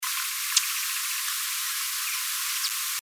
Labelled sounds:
Swallow-tailed Hummingbird (Eupetomena macroura)
- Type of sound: call
- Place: Morro Vermelho, Nísia Floresta, Rio Grande do Norte, Brazil
- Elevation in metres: 70
- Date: 2004-12-03 06:00